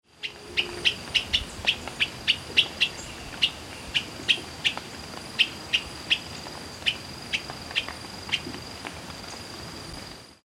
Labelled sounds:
Two-banded Warbler (Myiothlypis bivittata)
- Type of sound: call
- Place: Jujuy: PN Calilegua, Argentina
- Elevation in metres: 1450
- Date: 2000-01-30 19:00
- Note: Tape ref. B 220-224